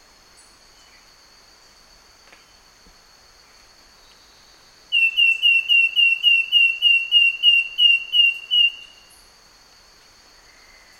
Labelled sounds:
Wing-banded Wren (Microcerculus bambla)
- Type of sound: song